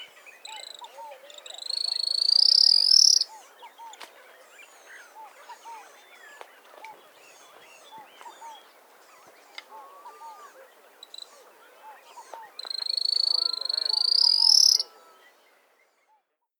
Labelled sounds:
Slender-billed Inezia (Inezia tenuirostris)
- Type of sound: song
- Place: Santuario de Flora y Fauna Los Flamencos, La Guajira, Colombia
- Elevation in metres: 0
- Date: 2018-12-05 08:30